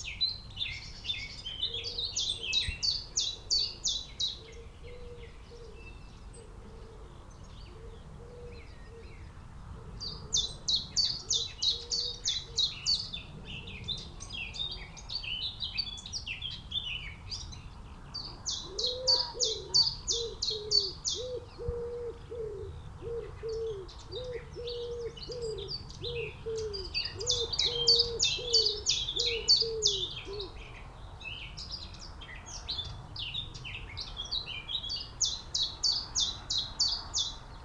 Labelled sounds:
Common Chiffchaff (Phylloscopus collybita)
- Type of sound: song